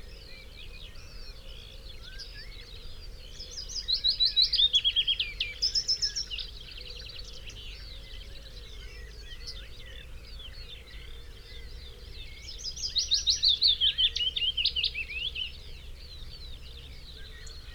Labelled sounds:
Willow Warbler (Phylloscopus trochilus)
- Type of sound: song